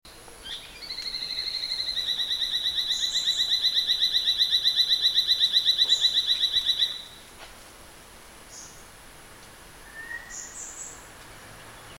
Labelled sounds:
Blue Paradise Flycatcher (Terpsiphone cyanescens)
- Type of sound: song
- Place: Palawan, forest near Sabang, Philippines
- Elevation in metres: 120
- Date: 2010-04-22